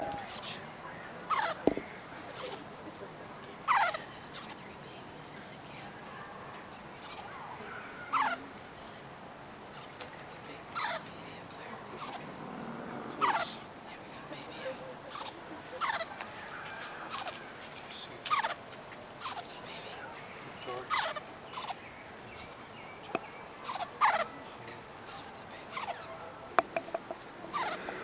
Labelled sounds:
Western Screech Owl (Megascops kennicottii)
- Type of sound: begging call
- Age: juvenile
- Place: Glen Canyon Ave., Altadena, Los Angeles County, California, United States
- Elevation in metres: 340
- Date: 2012-06-08 20:27
- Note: Fledgling western screechs that were calling spontaneously at dusk. There were three of them. Seen very well and photographed. The birds were in a nest hole in a Chinese elm on Glen Canyon Road near the intersection with Grand Oaks Ave. This is a suburban area with a lot of non-native trees. The only things I did to modify the file were to crop it and amplify it by a factor of two. Recorded with an Olympus LS-10 equipped with an MKE-400 short shotgun microphone